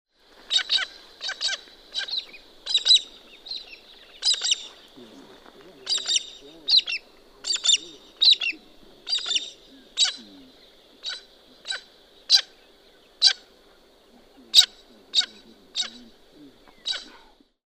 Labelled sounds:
Galah (Eolophus roseicapilla)
- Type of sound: call
- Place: Deniliquin area, New South Wales, Australia
- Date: 2023-10-16 18:00